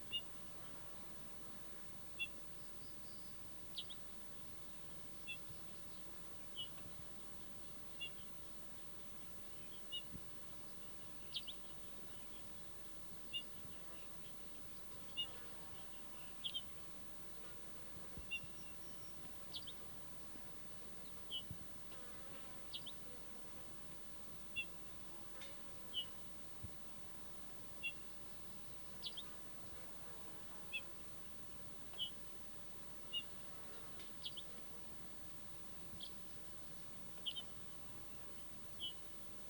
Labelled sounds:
Black-headed Bunting (Emberiza melanocephala)
- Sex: male
- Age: adult
- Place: Agios Nikolaos, Paphos, Cyprus
- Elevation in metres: 950
- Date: 2022-05-26 18:00
- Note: I first thought it was a Cretzschmar's Bunting. But finaly I found a male Black-headed Bunting giving this song/call (?) from the top of a bush. Maybe a Cretzschmar's Bunting at 3:00 and 19:00